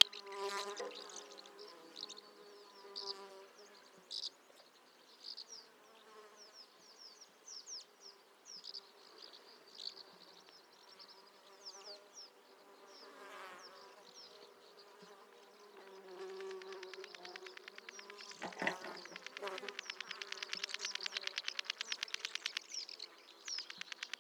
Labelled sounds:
Brown Bush Warbler (Locustella luteoventris)
- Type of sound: song